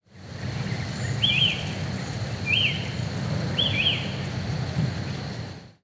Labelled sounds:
Yellow Honeyeater (Stomiopera flava)
- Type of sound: song
- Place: Coral Sea, Mackay Regional, Queensland, Australia
- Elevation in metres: 0
- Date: 2022-02-13 08:30